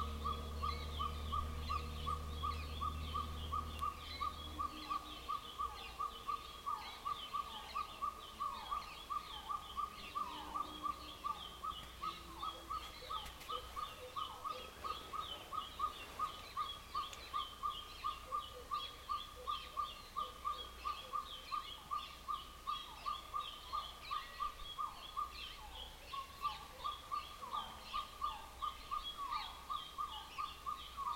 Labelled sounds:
Costa Rican Pygmy Owl (Glaucidium costaricanum)
- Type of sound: call